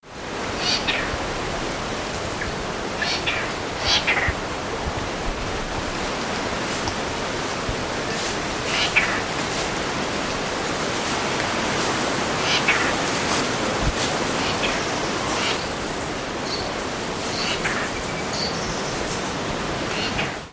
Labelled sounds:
Squirrel Cuckoo (Piaya cayana)
- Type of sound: call, song
- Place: Los Llanos, Apure, Venezuela
- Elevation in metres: 90
- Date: 2008-04-30 00:00